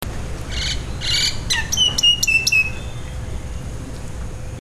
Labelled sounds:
Common Myna (Acridotheres tristis)
- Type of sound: song
- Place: Nai Yang Beach National Park, Thailand
- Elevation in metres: 0
- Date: 2011-04-28